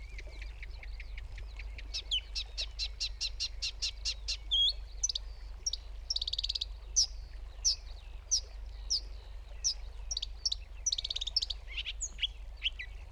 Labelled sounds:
Marsh Warbler (Acrocephalus palustris)
- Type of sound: song